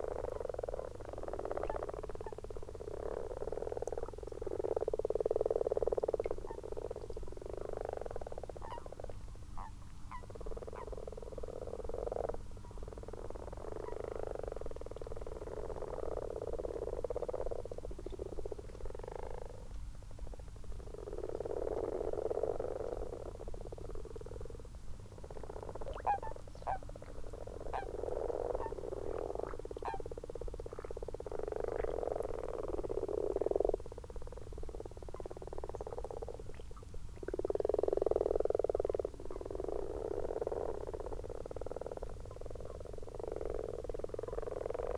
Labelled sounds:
Common Frog (Rana temporaria)
- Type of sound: advertisement call